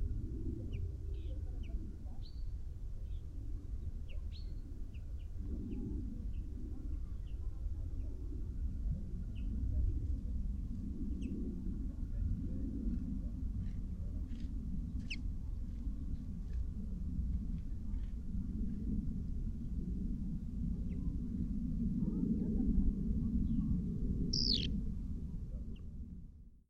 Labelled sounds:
Corn Bunting (Emberiza calandra)
- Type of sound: call